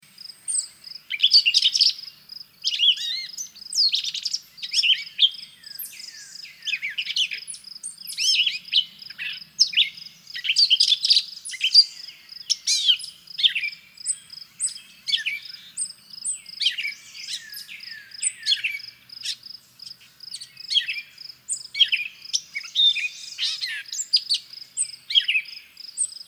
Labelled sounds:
Grey Catbird (Dumetella carolinensis)
- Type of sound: call, song
- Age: adult
- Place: Hollis, Hillsborough County, New Hampshire, United States
- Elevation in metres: 100
- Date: 2020-06-28 08:00